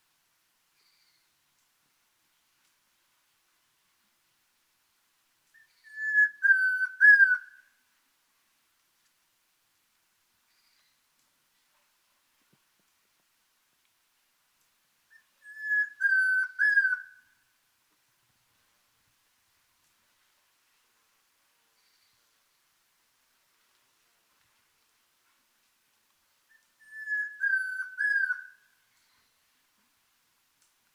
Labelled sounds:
Chestnut-crowned Antpitta (Grallaria ruficapilla)